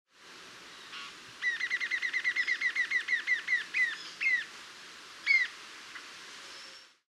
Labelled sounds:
Green-tailed Jacamar (Galbula galbula)
- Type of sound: call
- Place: Peperpot, Commewijne, Suriname
- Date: 2007-03-14